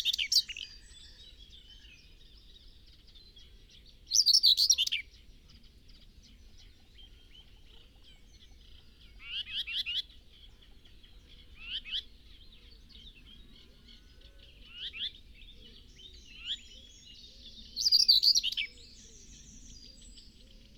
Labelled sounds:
Common Whitethroat (Curruca communis)
- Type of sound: song